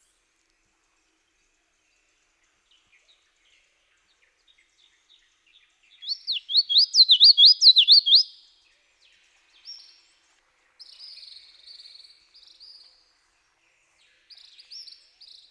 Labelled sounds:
Bahama Yellowthroat (Geothlypis rostrata)